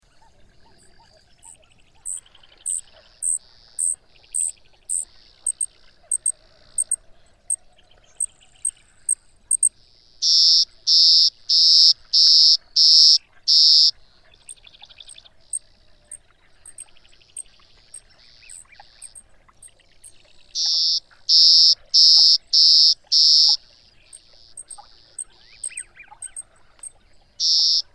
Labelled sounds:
Clay-colored Sparrow (Spizella pallida)
- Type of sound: call, song
- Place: Lostwood National Wildlife Refuge, Burke Co., North Dakota, United States
- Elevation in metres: 700
- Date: 2012-06-08 05:10
- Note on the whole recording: natural vocalization from a bird in an area of short shrubs in weeds in the midst of tall grass prairie and prairie potholes